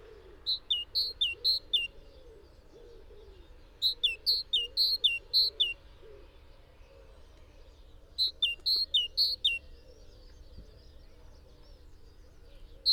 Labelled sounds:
Great Tit (Parus major)
- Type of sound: call